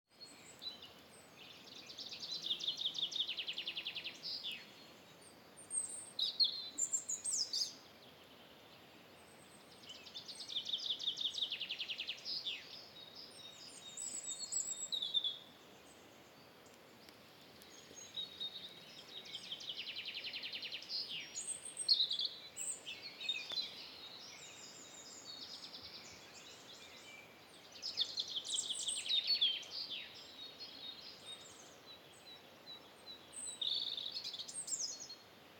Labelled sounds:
European Robin (Erithacus rubecula)
- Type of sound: song
- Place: San Giovanni in Fiore, Province of Cosenza, Calabria, Italy
- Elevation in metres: 1200
- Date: 2024-04-14 11:06